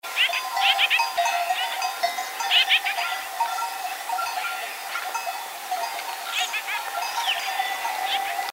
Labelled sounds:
White-winged Grosbeak (Mycerobas carnipes)
- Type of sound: call
- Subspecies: carnipes
- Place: Chele La, Haa, Bhutan
- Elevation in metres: 3800
- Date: 2012-11-04 09:30
- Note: Several birds in open pine forest on the east side of the pass